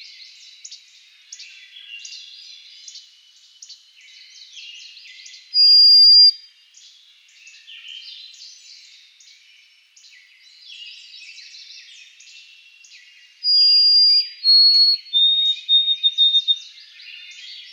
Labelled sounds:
White-throated Sparrow (Zonotrichia albicollis)